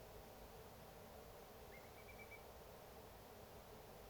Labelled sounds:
Eurasian Whimbrel (Numenius phaeopus)
- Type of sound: nocturnal flight call
- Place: Great Britain (near Ashton-in-Makerfield), Greater Manchester, England, United Kingdom
- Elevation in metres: 50
- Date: 2021-05-06 02:31
- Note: recorded on unattended Olympus LS-P4 in suburban garden